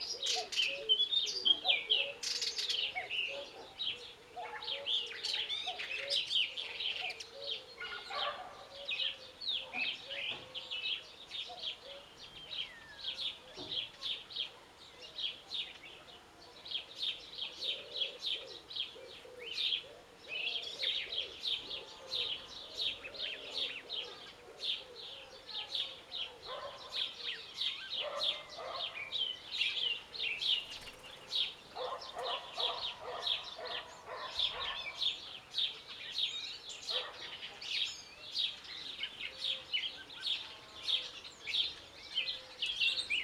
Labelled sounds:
Song Thrush (Turdus philomelos)
- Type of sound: song